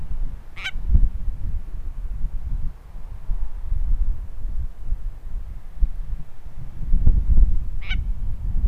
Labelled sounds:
Red-tailed Tropicbird (Phaethon rubricauda)
- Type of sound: call
- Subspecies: rubricauda
- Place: Nosy Ve, Toliara, Madagascar
- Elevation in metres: 10
- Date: 2023-12-29 07:30